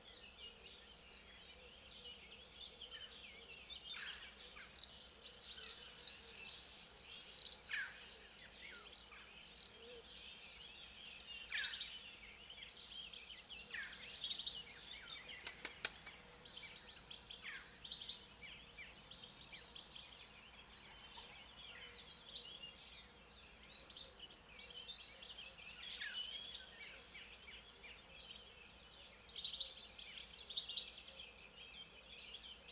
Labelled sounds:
Common Swift (Apus apus)
- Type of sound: flight call